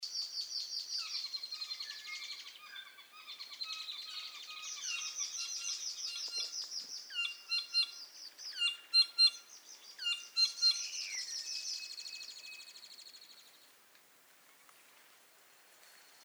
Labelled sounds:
North Island Saddleback (Philesturnus rufusater)
- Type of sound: call, song
- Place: Tiritiri Matangi Island, New Zealand
- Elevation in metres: 60
- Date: 2015-11-25 12:00
- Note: Natural calls and song-like vocalizations from an bird in understory of native forest edge